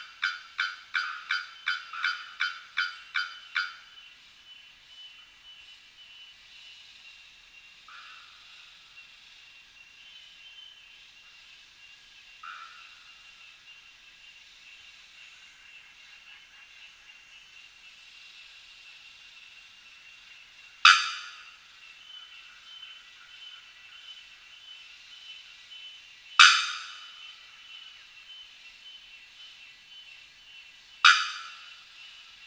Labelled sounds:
Bearded Bellbird (Procnias averano)
- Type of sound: song